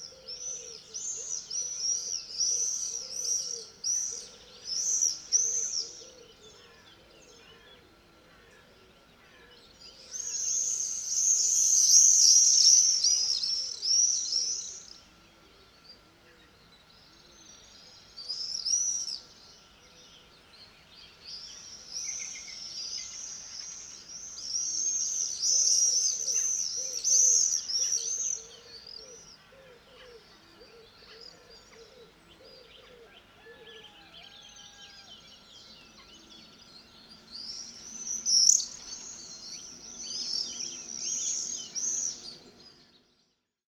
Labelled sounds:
Common Swift (Apus apus)
- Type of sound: flight call